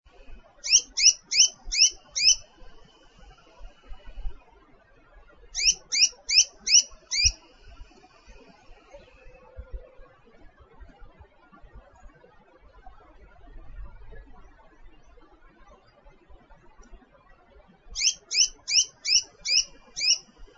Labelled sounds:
Black-throated Tody-Tyrant (Hemitriccus granadensis)
- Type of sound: call
- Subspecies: pyrrhops
- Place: Apaya, Satipo Road, Junin, Peru
- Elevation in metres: 2200
- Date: 2010-02-19